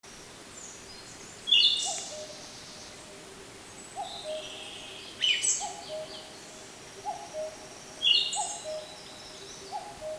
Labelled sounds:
Siberian Thrush (Geokichla sibirica)
- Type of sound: song
- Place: Lazovskiy rayon, Primorskiy kray, Russian Federation
- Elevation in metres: 900
- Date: 2016-06-10 08:30